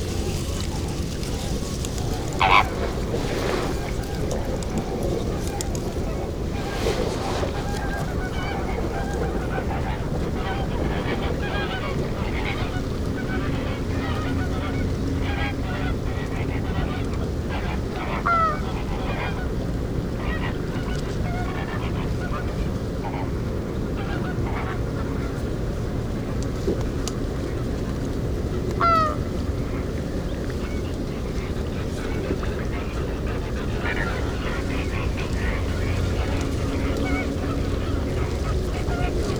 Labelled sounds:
Greater Flamingo (Phoenicopterus roseus)
- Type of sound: call
- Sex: female, male
- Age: adult
- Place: Encanyissada, Montsià (near Amposta), Tarragona, Catalunya, Spain
- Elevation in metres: 0
- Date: 2023-01-26 16:30